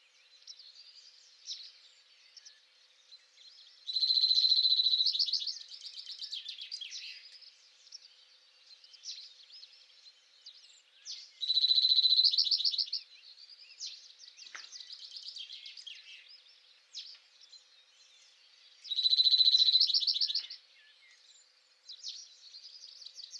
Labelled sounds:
Cirl Bunting (Emberiza cirlus)
- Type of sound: song